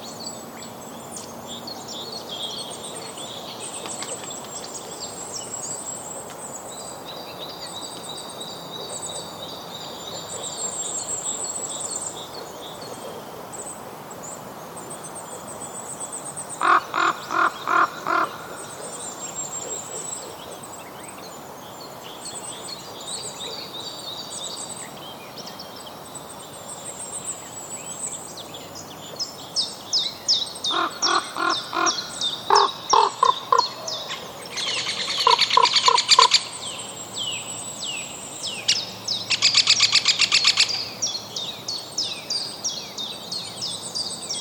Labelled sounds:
Northern Raven (Corvus corax)